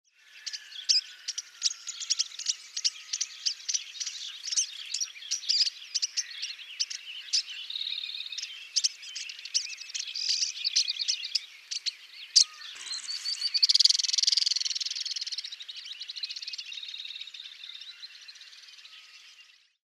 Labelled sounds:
Dark-bellied Cinclodes (Cinclodes patagonicus)
- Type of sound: call, song
- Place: Quetalmahue, Chiloé, X Región, Chile
- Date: 2018-12-05 08:00